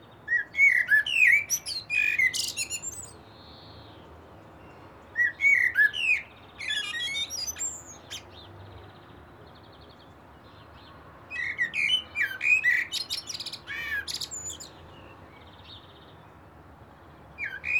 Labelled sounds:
Common Blackbird (Turdus merula)